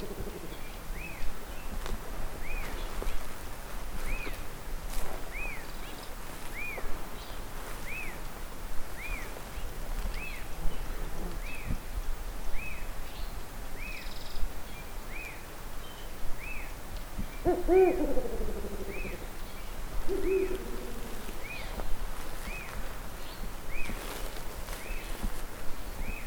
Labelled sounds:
Lesser Horned Owl (Bubo magellanicus)
- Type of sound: song